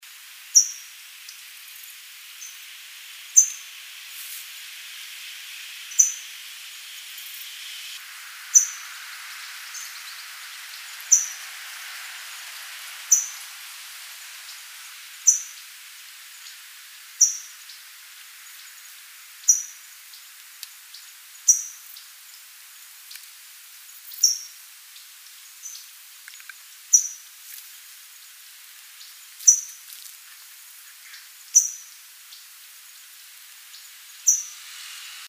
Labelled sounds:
Blue Bunting (Cyanocompsa parellina)
- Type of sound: call
- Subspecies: indigotica
- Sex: male
- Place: Zipolite, Oaxaca, Mexico
- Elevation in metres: 40
- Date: 2015-03-25 17:56